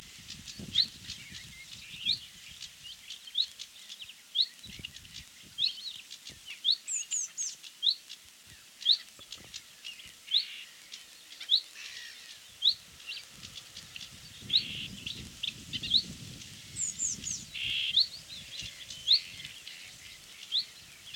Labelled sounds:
Bluethroat (Luscinia svecica)
- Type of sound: alarm call
- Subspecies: cyanecula
- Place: Lepelaarplassen, Almere, Flevoland, Netherlands
- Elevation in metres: 0
- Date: 1988-06-15 09:00
- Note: Alarm at breeding site